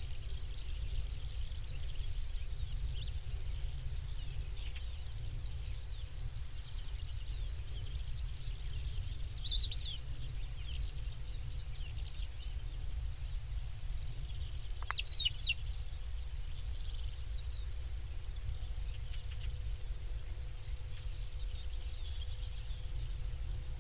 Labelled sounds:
Crested Lark (Galerida cristata)